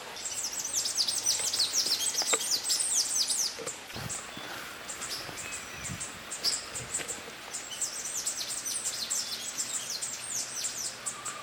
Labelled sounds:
Palm Tanager (Thraupis palmarum)
- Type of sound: song
- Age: adult
- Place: Sítio Araras, Cláudia, Mato Grosso, Brazil
- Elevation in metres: 340
- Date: 2023-02-20 15:51
- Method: in the hand